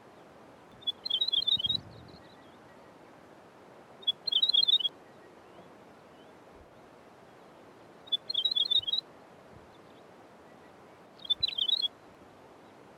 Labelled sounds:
Large-billed Lark (Galerida magnirostris)
- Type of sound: song